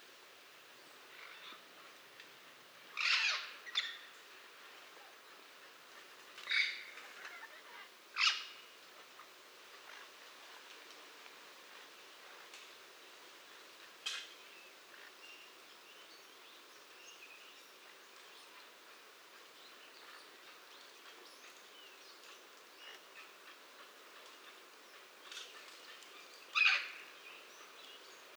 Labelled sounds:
Black-throated Magpie-Jay (Calocitta colliei)
- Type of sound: call